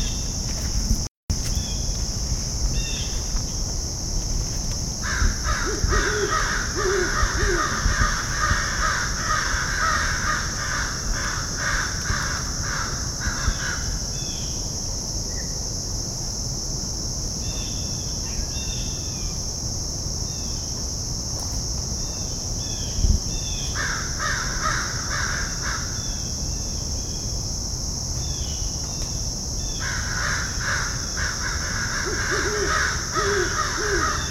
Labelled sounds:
Great Horned Owl (Bubo virginianus)
- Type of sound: call